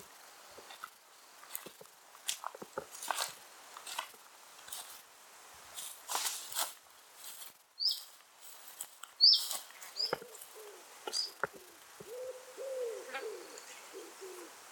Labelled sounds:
Common Chiffchaff (Phylloscopus collybita)
- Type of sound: call